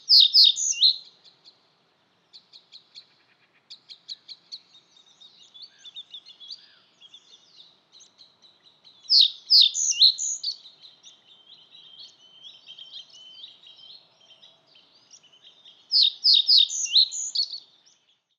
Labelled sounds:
Common Reed Bunting (Emberiza schoeniclus)
- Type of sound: song